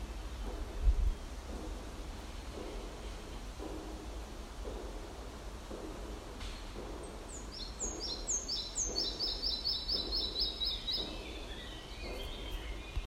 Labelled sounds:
Red-breasted Flycatcher (Ficedula parva)
- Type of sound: song